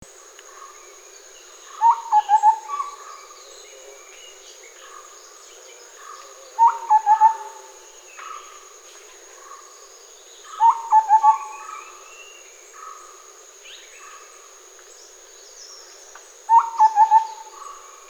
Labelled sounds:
Indian Scimitar Babbler (Pomatorhinus horsfieldii)
- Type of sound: call
- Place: Netravali WLS, South Goa, Goa, India
- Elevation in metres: 200
- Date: 2009-05-08 06:40